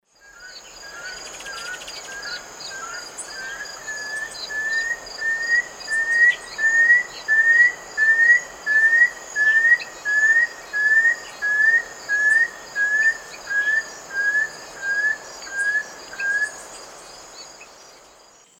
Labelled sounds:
Uniform Crake (Amaurolimnas concolor)
- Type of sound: song
- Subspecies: guatemalensis
- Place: Esmeraldas: Playa de Oro, village and vicinity, Río Santiago, Ecuador
- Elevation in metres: 60
- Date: 1996-09-27
- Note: Moore et al. 2013: Bird Sounds of Ecuador DVD Pair at dusk